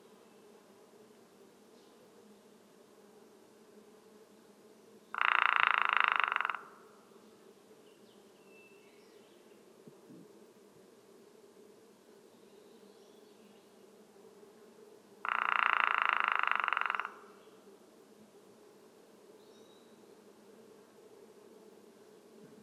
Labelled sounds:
Hairy Woodpecker (Leuconotopicus villosus)
- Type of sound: drumming